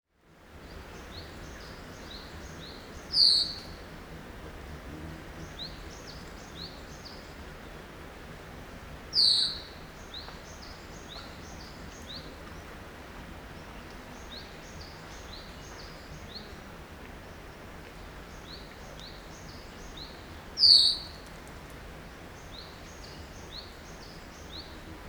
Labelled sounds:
Blue Whistling Thrush (Myophonus caeruleus)
- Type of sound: call
- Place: Bardia National Park, Bheri, Mid-Western Region, Nepal
- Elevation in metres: 180
- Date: 2023-02-25 08:00